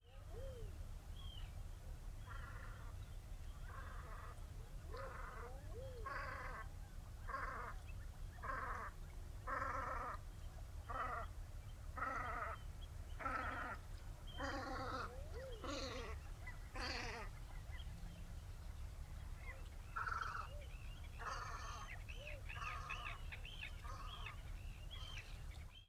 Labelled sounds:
Velvet Scoter (Melanitta fusca)
- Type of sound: flight call
- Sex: female
- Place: Holmsund, Västerbottens län, Sweden
- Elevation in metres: 0
- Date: 2019-05-19 06:00